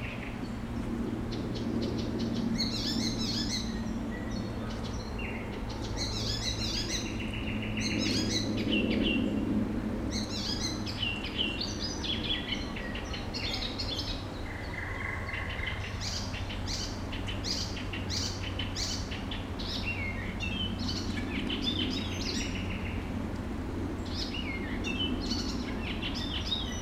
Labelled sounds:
Icterine Warbler (Hippolais icterina)